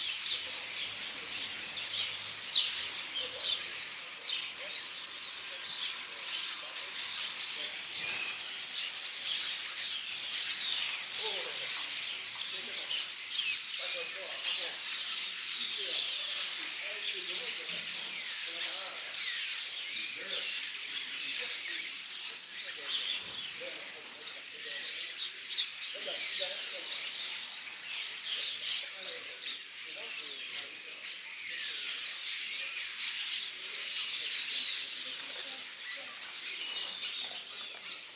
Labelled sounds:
Spotless Starling (Sturnus unicolor)